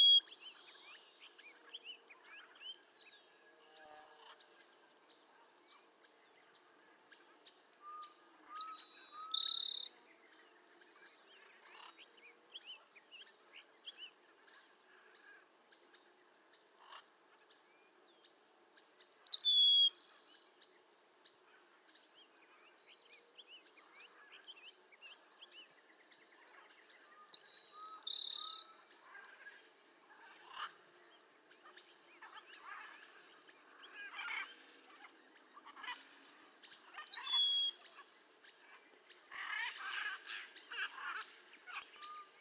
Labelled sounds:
Grassland Sparrow (Ammodramus humeralis)
- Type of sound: song